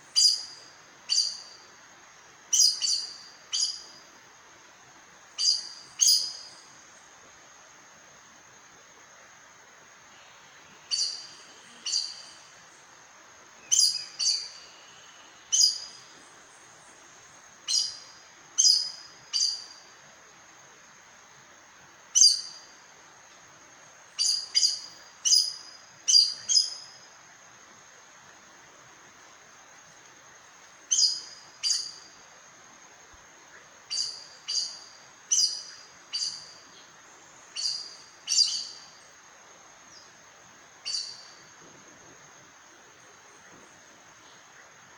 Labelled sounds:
Collared Aracari (Pteroglossus torquatus)
- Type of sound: song